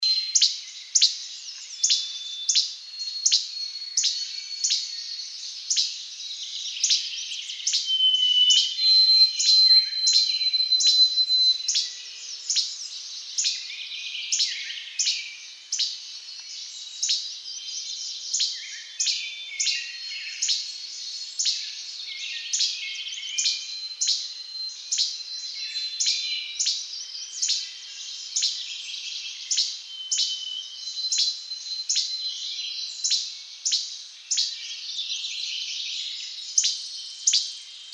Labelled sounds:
Least Flycatcher (Empidonax minimus)
- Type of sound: song, song at dawn
- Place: Beatton Provincial Park, British Columbia, Canada
- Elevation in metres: 700
- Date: 2014-06-18 03:45